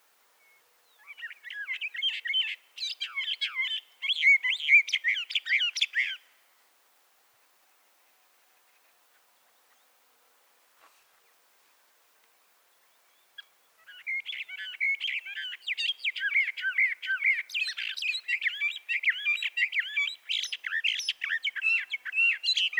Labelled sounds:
Bendire's Thrasher (Toxostoma bendirei)
- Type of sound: song